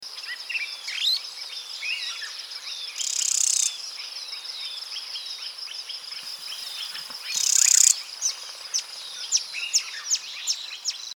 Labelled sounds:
Speckled Mousebird (Colius striatus)
- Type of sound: call
- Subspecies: kikuyensis
- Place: PDs Patch, W of Arusha, Arusha Region, Tanzania
- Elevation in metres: 1400
- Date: 2017-11-07 13:55